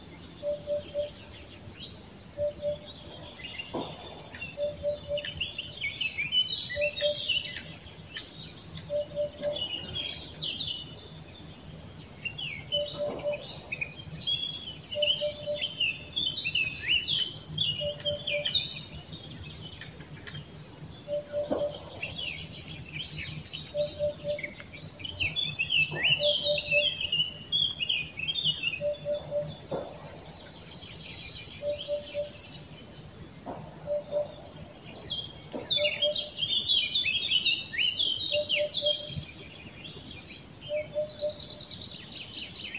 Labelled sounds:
Eurasian Hoopoe (Upupa epops)
- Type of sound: song
- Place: Darda, Općina Darda, Osječko-baranjska županija, Croatia
- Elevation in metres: 90
- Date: 2021-05-27 08:00